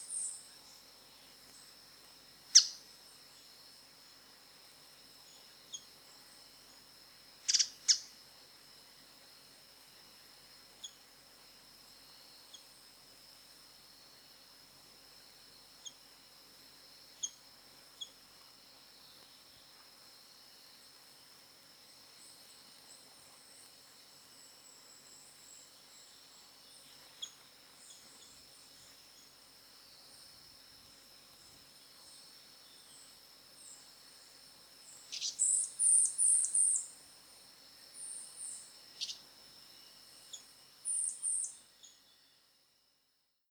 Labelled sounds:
Black-and-cinnamon Fantail (Rhipidura nigrocinnamomea)
- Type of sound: call